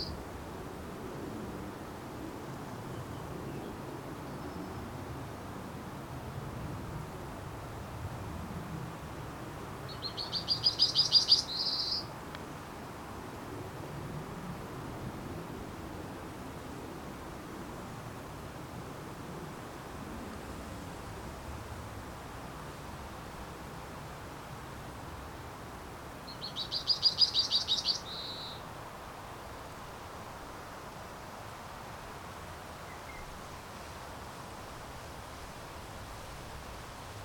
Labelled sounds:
Yellowhammer (Emberiza citrinella)